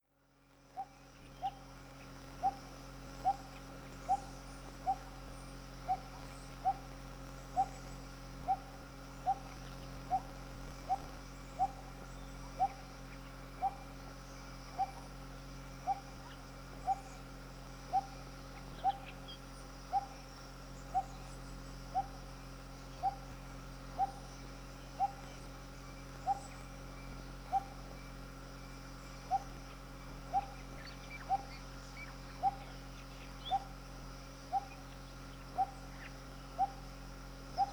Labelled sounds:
Coppersmith Barbet (Psilopogon haemacephalus)
- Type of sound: song
- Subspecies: mindanensis
- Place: Mount Apo National Park, Mindanao, Philippines
- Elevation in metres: 915
- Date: 1985-03-27 07:30